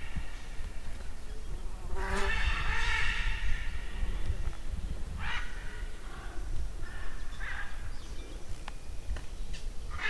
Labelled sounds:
Military Macaw (Ara militaris)
- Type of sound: alarm call